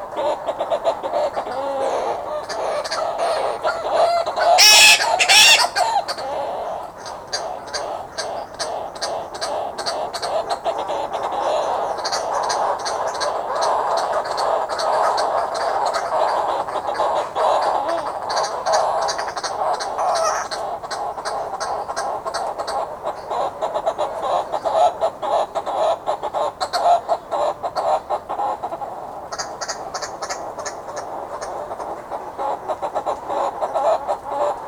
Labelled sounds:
Broad-billed Prion (Pachyptila vittata)